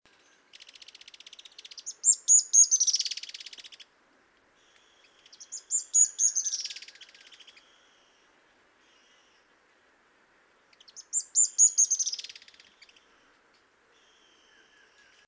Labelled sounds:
Pallid Spinetail (Cranioleuca pallida)
- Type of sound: song
- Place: Itatiaia National Park. Agulhas Negras road, Brazil
- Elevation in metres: 2100
- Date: 2004-07-04 09:33